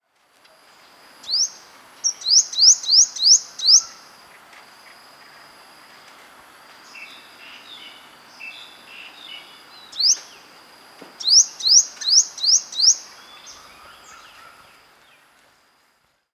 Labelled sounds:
Olive-backed Sunbird (Cinnyris jugularis)
- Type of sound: song
- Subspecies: flammaxillaris
- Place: Thai Samakkhi Village, Amphoe Wang Nam Khiao, Chang Wat Nakhon Ratchasima, Thailand
- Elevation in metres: 440
- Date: 2020-08-09 11:08